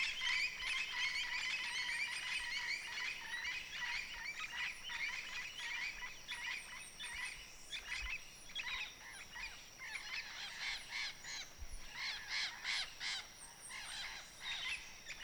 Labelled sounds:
Orange-winged Amazon (Amazona amazonica)